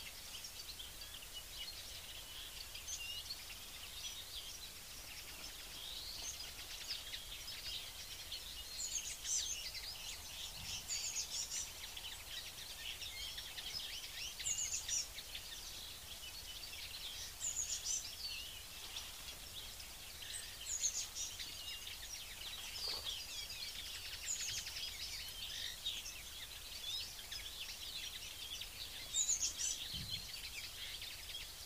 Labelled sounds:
Common Linnet (Linaria cannabina)